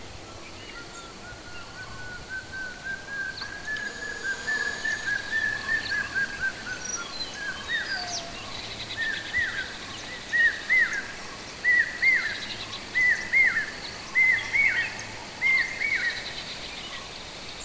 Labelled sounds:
Common Hawk-Cuckoo (Hierococcyx varius)
- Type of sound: song
- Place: Bardia NP, Hatisar protected area., Nepal
- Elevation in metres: 160
- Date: 2015-06-14 08:30